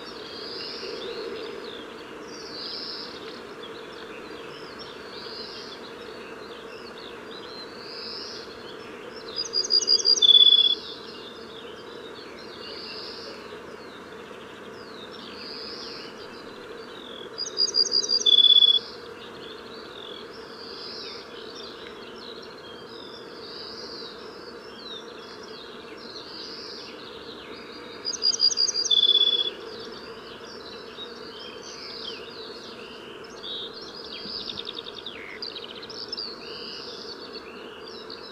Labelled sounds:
Ortolan Bunting (Emberiza hortulana)
- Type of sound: song